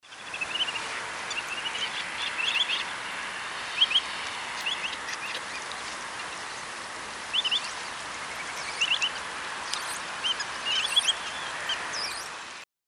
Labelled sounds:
Terek Sandpiper (Xenus cinereus)
- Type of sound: call
- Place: Gunsan, Jeollabuk-do, South Korea
- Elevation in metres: 0
- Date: 2014-04-24 10:00